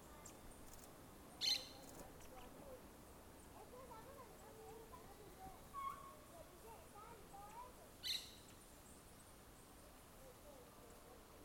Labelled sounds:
Orange-chinned Parakeet (Brotogeris jugularis)
- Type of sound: call